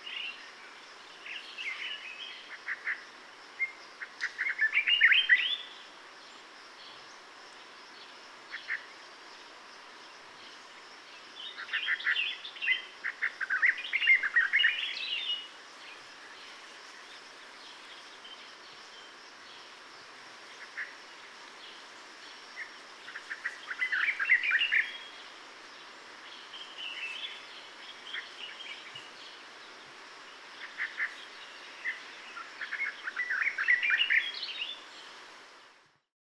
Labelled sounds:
Little Greenbul (Eurillas virens)
- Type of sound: song